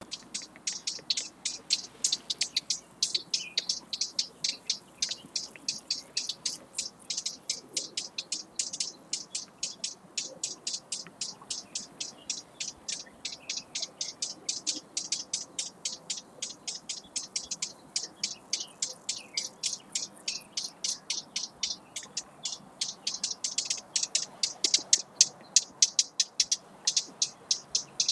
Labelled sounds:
Lesser Whitethroat (Curruca curruca)
- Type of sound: alarm call
- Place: Oder-Spree (near Gosen-Neu Zittau), Brandenburg, Germany
- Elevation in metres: 40
- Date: 2017-07-14 10:00